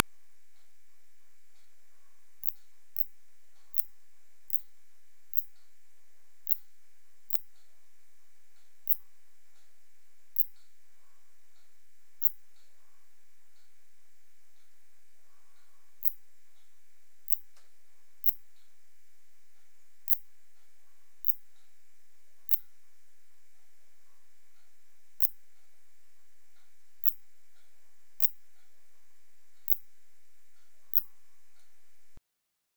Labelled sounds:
Mediterranean Katydid (Phaneroptera nana)
- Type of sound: ? calling song
- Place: Baden-Württemberg, Heidelberg, 28 vii 2018, coll. Martina Heller, location:, Germany
- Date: 2018-08-01 02:42